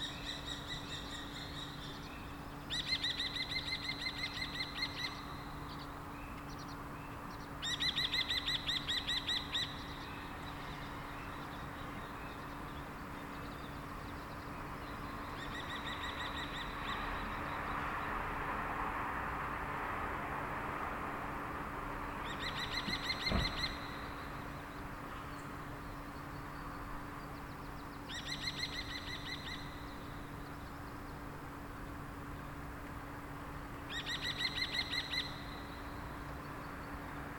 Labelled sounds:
Common Kestrel (Falco tinnunculus)